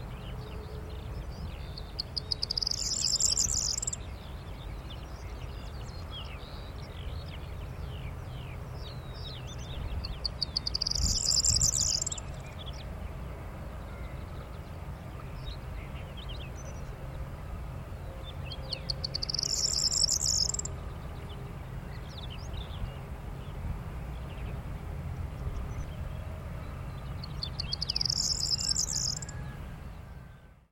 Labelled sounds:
Corn Bunting (Emberiza calandra)
- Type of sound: song